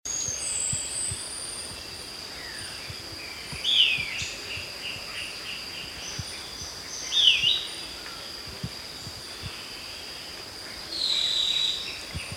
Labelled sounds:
Euler's Flycatcher (Lathrotriccus euleri)
- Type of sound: dawn song
- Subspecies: bolivianus
- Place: Napo: Napo Galeras, Ecuador
- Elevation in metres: 1175
- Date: 2005-04-03 06:05